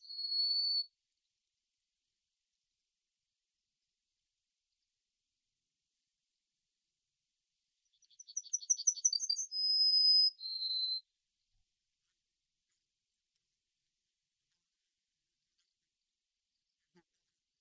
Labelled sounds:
Yellowhammer (Emberiza citrinella)
- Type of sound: song